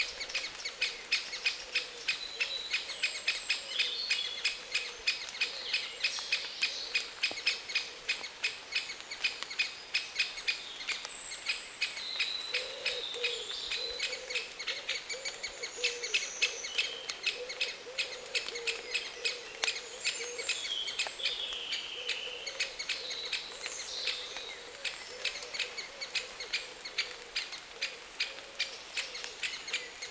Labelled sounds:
Great Spotted Woodpecker (Dendrocopos major)
- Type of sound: begging call, call
- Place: Great Britain (near Great Massingham), Norfolk, England, United Kingdom
- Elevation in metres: 80
- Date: 2020-06-05 10:00